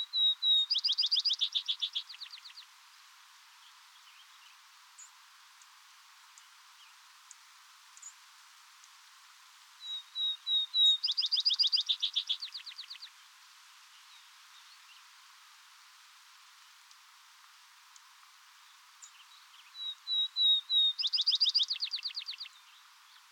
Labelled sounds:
Vesper Sparrow (Pooecetes gramineus)
- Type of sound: song